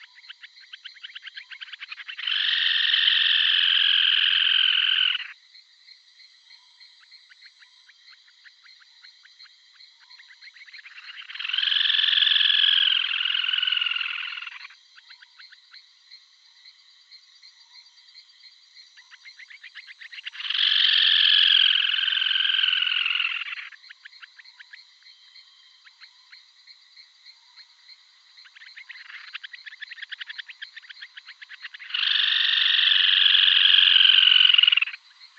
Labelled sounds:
Rufous-sided Crake (Laterallus melanophaius)
- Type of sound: song
- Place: Allpahuayo-Mishana Reserve, Loreto, Peru
- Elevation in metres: 130
- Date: 2015-05-30 19:30